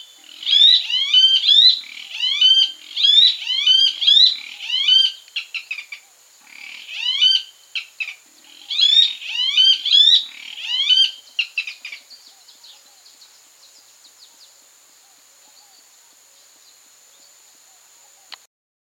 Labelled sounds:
Blackish Rail (Pardirallus nigricans)
- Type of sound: call